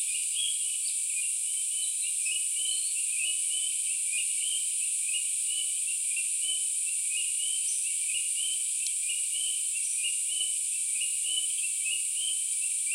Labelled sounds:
White-starred Robin (Pogonocichla stellata)
- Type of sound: call